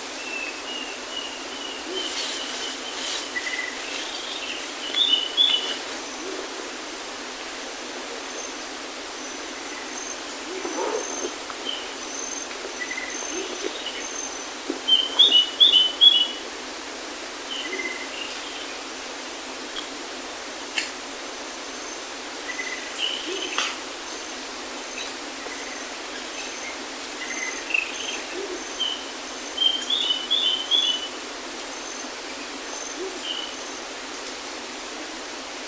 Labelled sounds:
Amazonian Motmot (Momotus momota)
- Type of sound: subsong